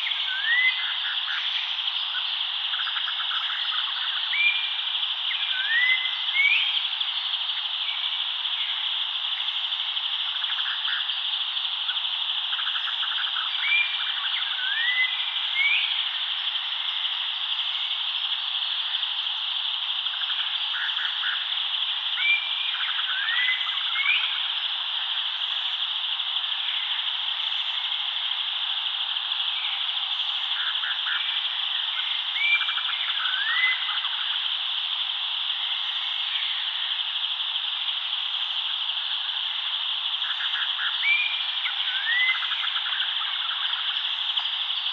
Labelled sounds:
Tanzanian Illadopsis (Illadopsis distans)